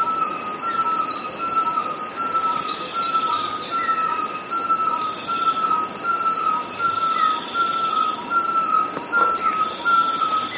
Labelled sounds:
Olive Long-tailed Cuckoo (Cercococcyx olivinus)
- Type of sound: song